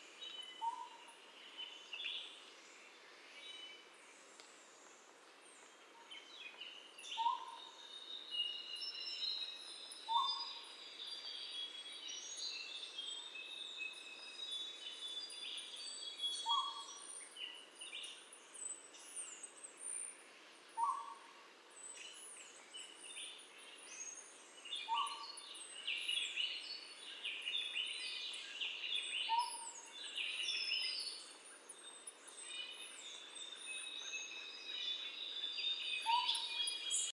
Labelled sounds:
Blue-throated Motmot (Aspatha gularis)
- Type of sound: call